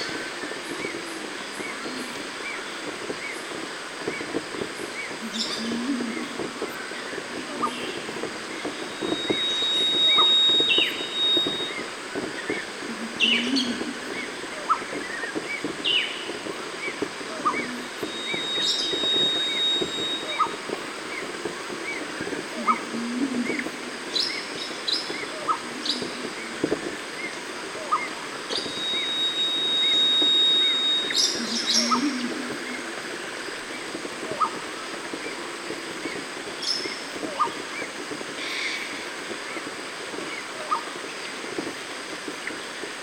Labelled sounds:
Glossy-mantled Manucode (Manucodia ater)
- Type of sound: song